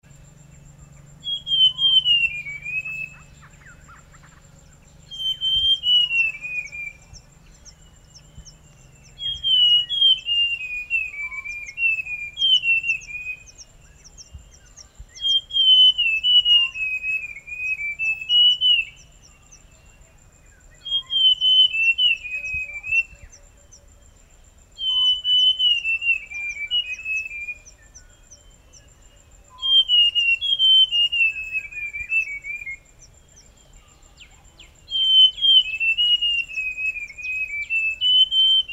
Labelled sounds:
Forest Scrub Robin (Cercotrichas leucosticta)
- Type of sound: song
- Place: Santa Ambuleia, Angola
- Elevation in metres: 130
- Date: 2019-11-02 17:00